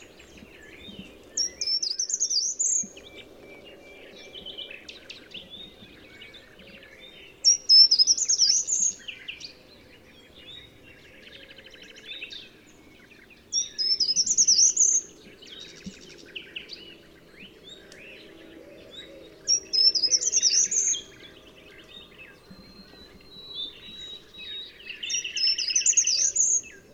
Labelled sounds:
Short-toed Treecreeper (Certhia brachydactyla)
- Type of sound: song